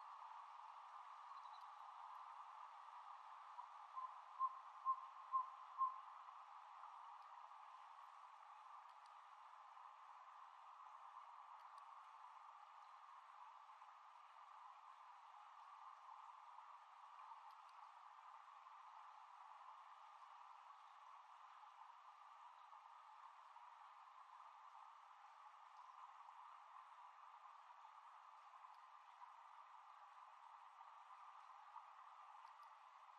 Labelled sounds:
Mountain Pygmy Owl (Glaucidium gnoma)
- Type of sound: song